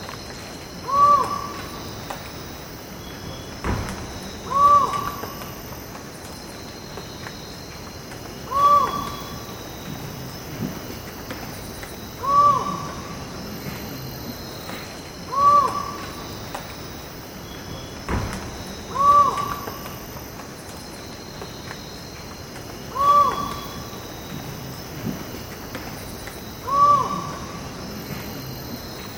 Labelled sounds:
Collared Forest Falcon (Micrastur semitorquatus)
- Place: Altamira Edo Barinas, Venezuela
- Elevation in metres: 200
- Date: 1999-11-15 5:30